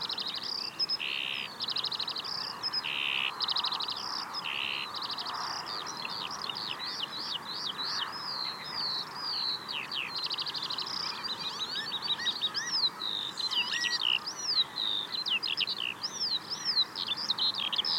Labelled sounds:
Eurasian Skylark (Alauda arvensis)
- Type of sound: song